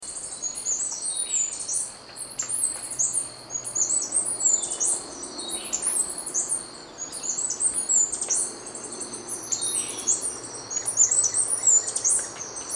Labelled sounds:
Costa Rican Brushfinch (Arremon costaricensis)
- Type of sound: song
- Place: Wilson Botanical Garden, Las Cruces, Puntaneras, Costa Rica
- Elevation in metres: 1200
- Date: 2019-07-25 07:00